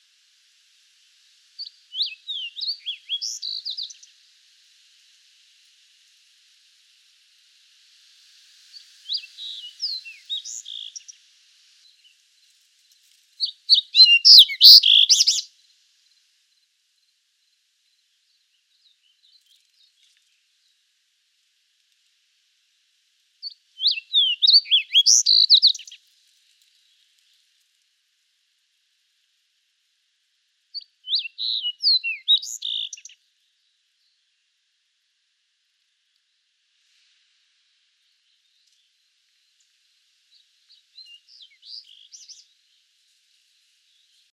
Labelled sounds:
Slate-colored Fox Sparrow (Passerella schistacea)